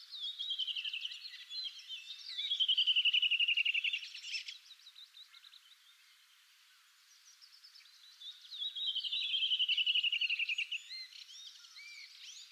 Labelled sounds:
Redwing (Turdus iliacus)
- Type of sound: song